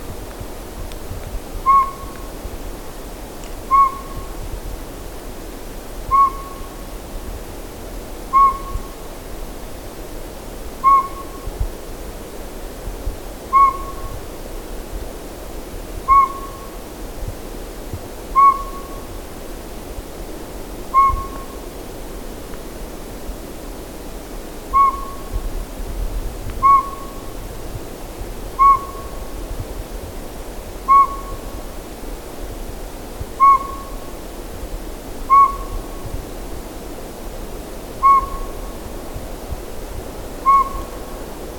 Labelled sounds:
Northern Pygmy Owl (Glaucidium californicum)
- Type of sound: call
- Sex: male
- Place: Cloud Burst Summit, San Gabriel Mountains, Los Angeles County, California, United States
- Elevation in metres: 2100
- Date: 2019-05-28 20:12
- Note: Male toots recorded in open forest on a north-facing slope at a range of about 40 meters. Equipment: Sony PCM-M10 and a Sennheiser ME67. Edits: trimmed and normalized to -3 dB